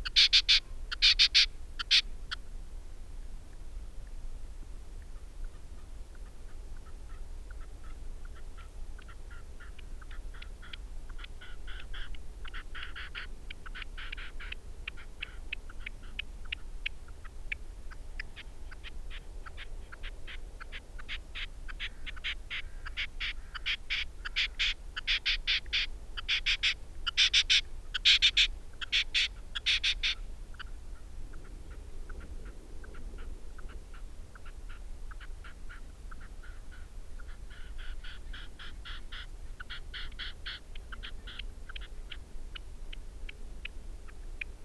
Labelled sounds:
Red-legged Partridge (Alectoris rufa)